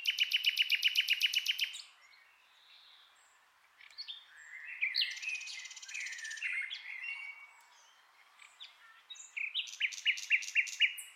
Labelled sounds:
Common Nightingale (Luscinia megarhynchos)
- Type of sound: song